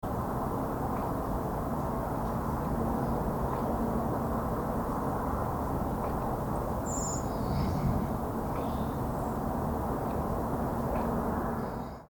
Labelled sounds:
Common Blackbird (Turdus merula)
- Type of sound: nocturnal flight call
- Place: Pihlajamäki, Helsinki, Uusimaa, Finland
- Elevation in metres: 40
- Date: 2020-09-06 23:27